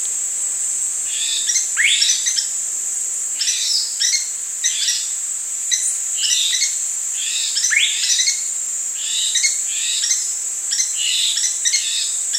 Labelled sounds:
White-bellied Tody-Tyrant (Hemitriccus griseipectus)
- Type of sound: call